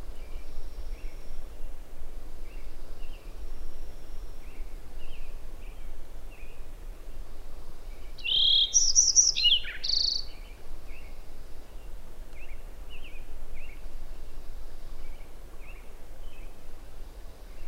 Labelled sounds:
Lincoln's Sparrow (Melospiza lincolnii)
- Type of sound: song